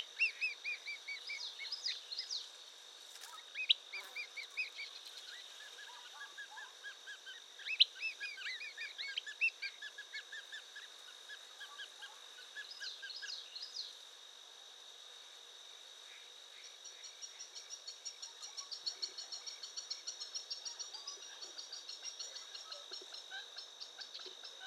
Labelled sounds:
Western Kingbird (Tyrannus verticalis)
- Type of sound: call